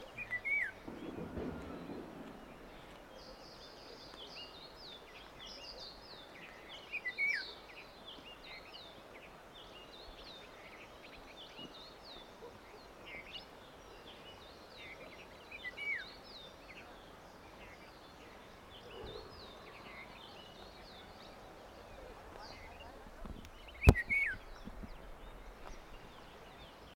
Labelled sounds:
Indian Golden Oriole (Oriolus kundoo)
- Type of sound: song
- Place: Kheri Mansingh, Dehradun, Uttarakhand, India
- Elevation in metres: 800
- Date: 2019-04-15 07:00